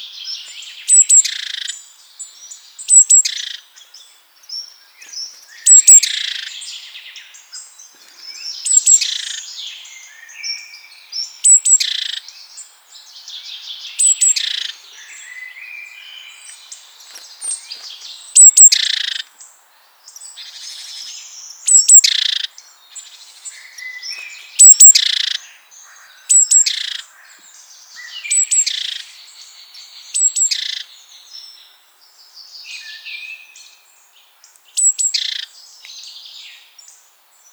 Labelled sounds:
Great Tit (Parus major)